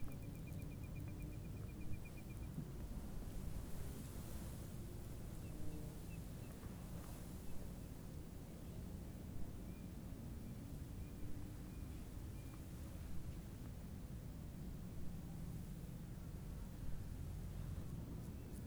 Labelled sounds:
Darwin's Nothura (Nothura darwinii)
- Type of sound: song